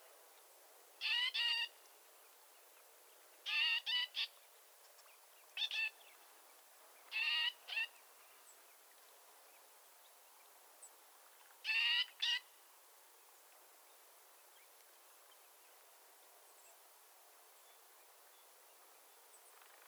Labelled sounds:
Loggerhead Shrike (Lanius ludovicianus)
- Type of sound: song